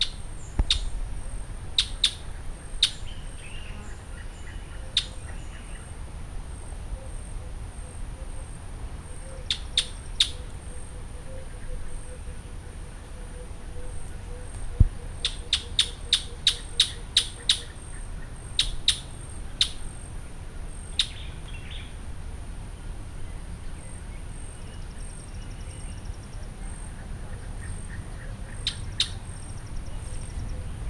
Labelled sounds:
Grey-headed Kingfisher (Halcyon leucocephala)
- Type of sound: call
- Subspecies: leucocephala
- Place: Western Area Forest Reserve, Sierra Leone
- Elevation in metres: 100
- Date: 2022-12-02 08:00